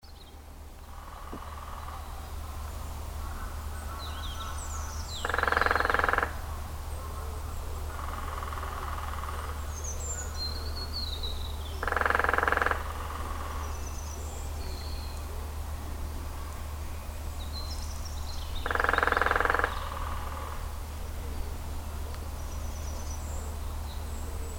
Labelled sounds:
Lesser Spotted Woodpecker (Dryobates minor)
- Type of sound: drumming
- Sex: female
- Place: Mecklenburg-Vorpommern (near Greifswald), Mecklenburg-Vorpommern, Germany
- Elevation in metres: 0
- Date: 2017-03-11 09:45
- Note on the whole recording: in the background another individual drumming in response